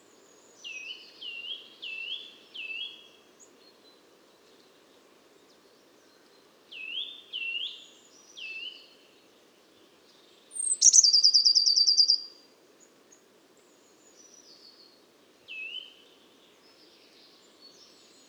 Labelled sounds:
Eurasian Blue Tit (Cyanistes caeruleus)